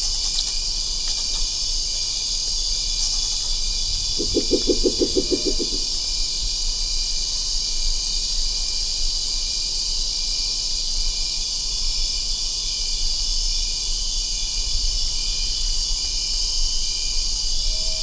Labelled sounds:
Spectacled Owl (Pulsatrix perspicillata)